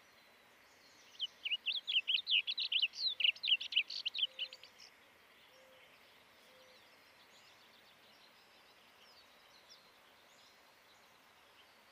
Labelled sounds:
Blue Grosbeak (Passerina caerulea)